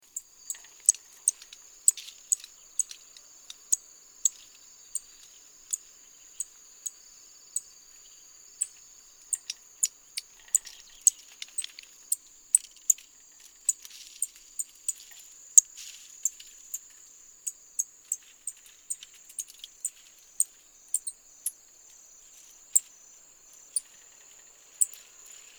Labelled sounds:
'Mantaro Thornbird' (Phacellodomus tax)
- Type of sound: call
- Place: Andamarca, Junin, Peru
- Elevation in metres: 2500
- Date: 2011-09-30 16:00
- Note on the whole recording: calls from a pair of birds in response to playback